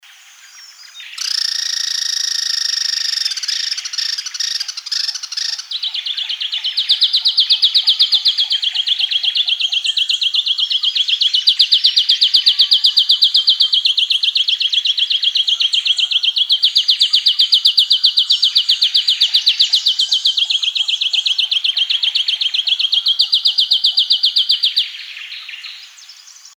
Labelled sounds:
Thamnornis (Thamnornis chloropetoides)
- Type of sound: call, song
- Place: Ifaty, Moosa park, Madagascar
- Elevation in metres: 10
- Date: 2012-11-08